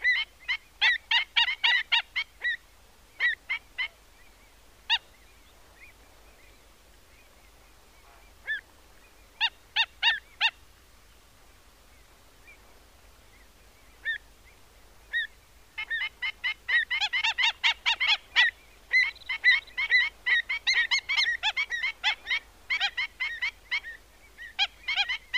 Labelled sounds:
Black-winged Stilt (Himantopus himantopus)
- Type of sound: call